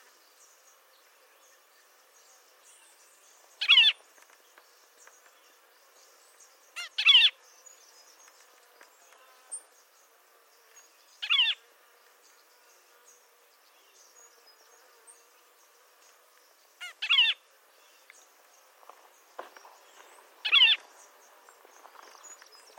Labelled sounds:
Chestnut-breasted Chlorophonia (Chlorophonia pyrrhophrys)
- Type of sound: call